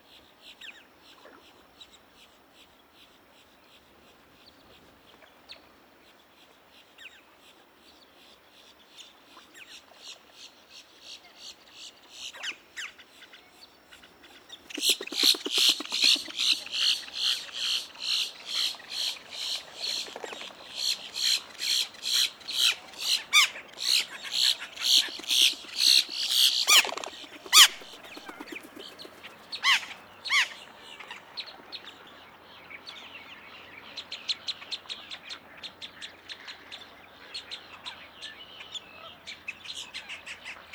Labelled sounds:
Boat-tailed Grackle (Quiscalus major)